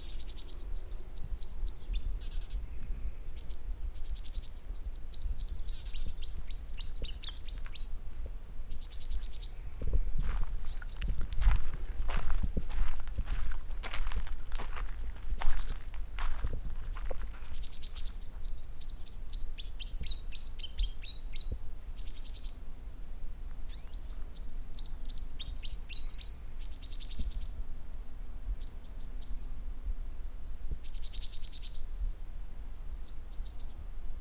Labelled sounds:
Purple Sunbird (Cinnyris asiaticus)